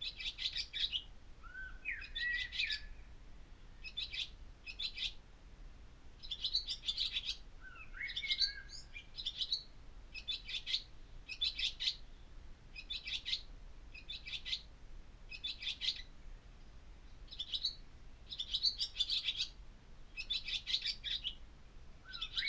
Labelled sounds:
Barn Swallow (Hirundo rustica)